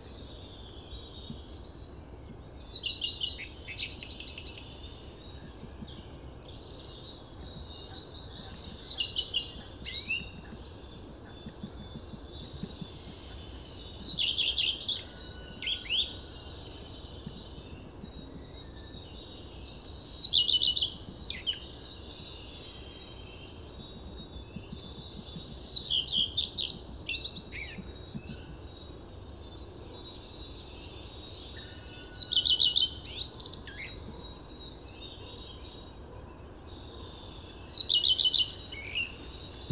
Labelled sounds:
Common Redstart (Phoenicurus phoenicurus)
- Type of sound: song